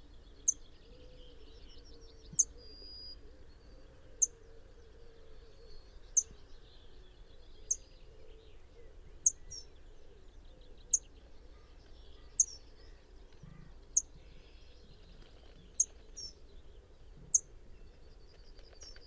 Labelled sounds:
Yellowhammer (Emberiza citrinella)
- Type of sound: call